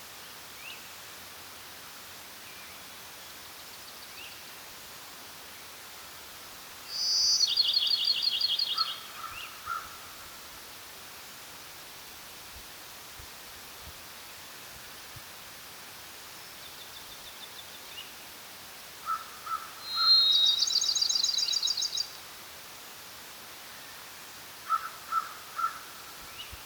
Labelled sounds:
Bachman's Sparrow (Peucaea aestivalis)
- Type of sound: song